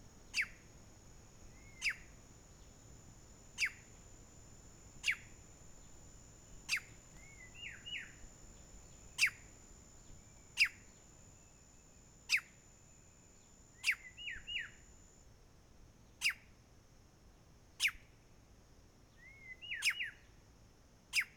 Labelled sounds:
White-lined Antbird (Myrmoborus lophotes)
- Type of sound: ? song